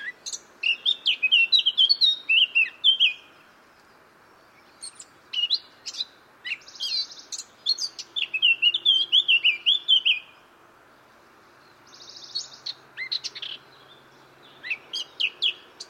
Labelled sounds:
Eurasian Blackcap (Sylvia atricapilla)
- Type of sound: song